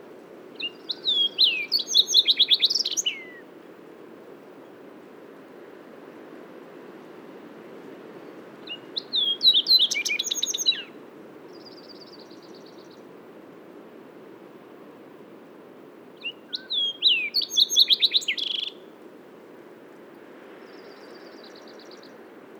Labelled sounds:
Thick-billed Fox Sparrow (Passerella megarhyncha)
- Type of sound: song